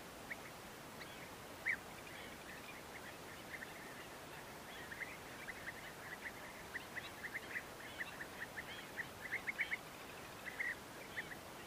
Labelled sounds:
European Bee-eater (Merops apiaster)